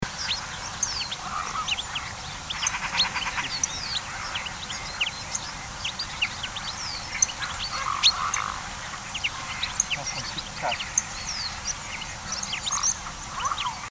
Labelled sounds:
Rustic Bunting (Emberiza rustica)
- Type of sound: flight call
- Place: Nyköping Municipality, Södermanlands län, Sweden
- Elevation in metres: 0
- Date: 2021-09-26 07:03